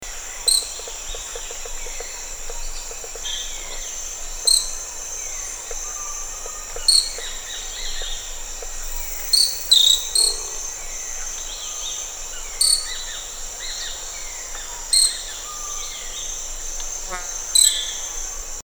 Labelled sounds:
Short-tailed Pygmy Tyrant (Myiornis ecaudatus)
- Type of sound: canto
- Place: Mutum - Transecto 07 - ME, Porto Velho-RO, Rondônia, Brazil
- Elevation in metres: 240
- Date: 2015-10-31 07:25